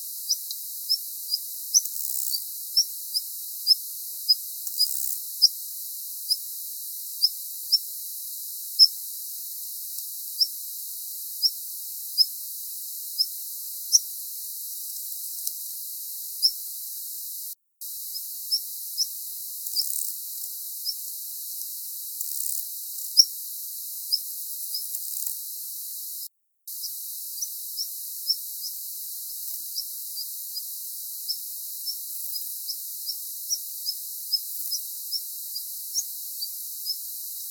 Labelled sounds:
Black Redstart (Phoenicurus ochruros)
- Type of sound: call
- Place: Michelbouch, Luxembourg
- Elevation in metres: 360
- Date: 2013-08-29 15:30
- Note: recorded near a hedgerow with tall trees between corn field, grazed meadows and field of grain threshed. A mixed wood with conifer trees nearby. Two interruptions of 2 and 2.5 minutes in the cut. Clear weather